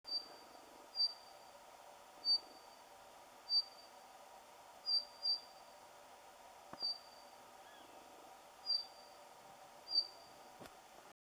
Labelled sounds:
Black-collared Jay (Cyanolyca armillata)
- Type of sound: call
- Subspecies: quindiuna
- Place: Murillo, Tolima, Colombia
- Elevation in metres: 2800
- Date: 2014-06-23 18:00